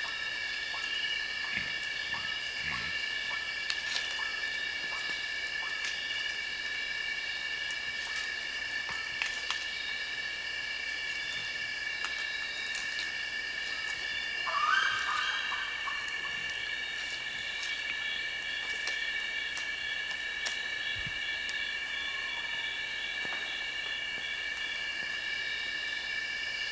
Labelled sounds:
Cauca Guan (Penelope perspicax)
- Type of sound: alarm call